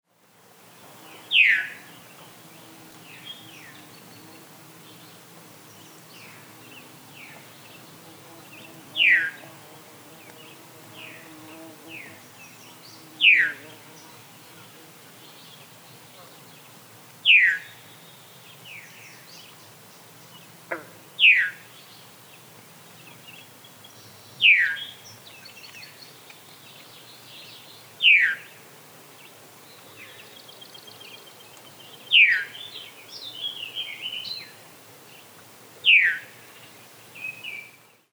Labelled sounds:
Veery (Catharus fuscescens)
- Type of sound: call
- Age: adult
- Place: Réserve nationale de faune du lac Saint-François, Le Haut-Saint-Laurent, Québec, Canada
- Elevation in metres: 50
- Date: 2019-06-08 15:17